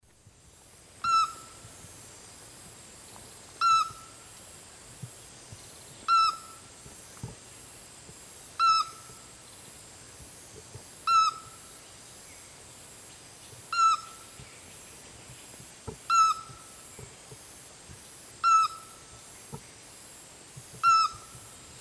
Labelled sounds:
Red-vented Barbet (Psilopogon lagrandieri)
- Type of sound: call
- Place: Cát Tiên National Park, Tân Phú, Dong Nai, Vietnam
- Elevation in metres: 140
- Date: 2013-02-05 00:00